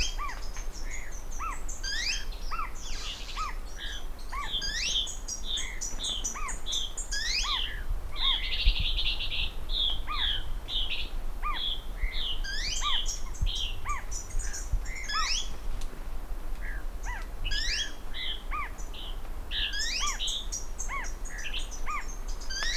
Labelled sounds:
Jet Manakin (Chloropipo unicolor)
- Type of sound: call